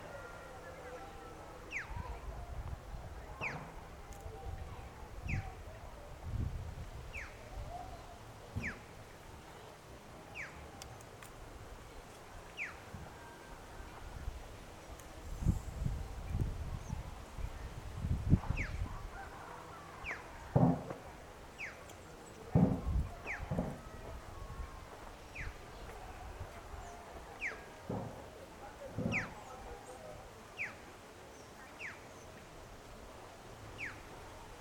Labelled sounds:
Black-chested Jay (Cyanocorax affinis)
- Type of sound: call
- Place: Colosó, Sucre, Colombia
- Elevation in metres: 130
- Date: 2017-02-17 17:45
- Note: Peridomestic setting at edge of town. Recording unmodified